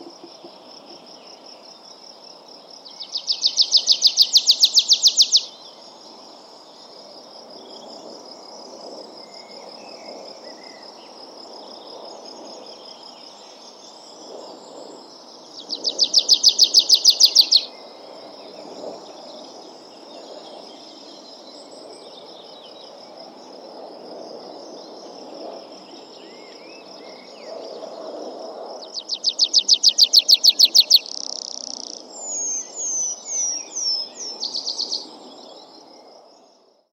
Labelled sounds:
Tree Pipit (Anthus trivialis)
- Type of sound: song